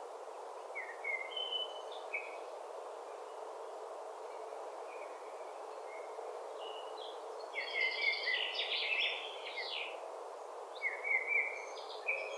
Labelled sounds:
Common Chaffinch (Fringilla coelebs)
- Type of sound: song